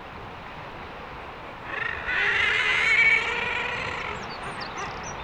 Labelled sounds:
Common Murre (Uria aalge)
- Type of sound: call
- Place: Cap Fréhel, France
- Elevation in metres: 30
- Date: 2024-02-12 13:00